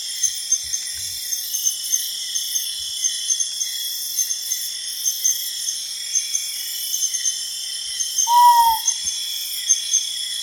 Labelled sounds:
Reddish Scops Owl (Otus rufescens)
- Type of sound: song